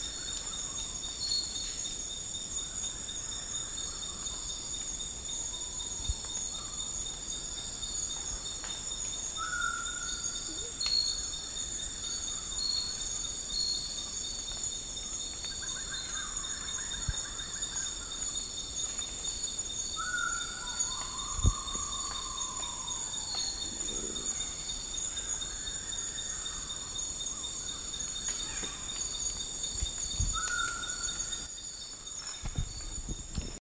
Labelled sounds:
Black-billed Koel (Eudynamys melanorhynchus)
- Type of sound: song